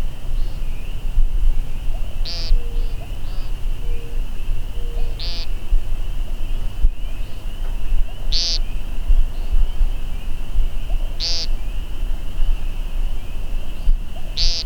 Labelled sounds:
American Woodcock (Scolopax minor)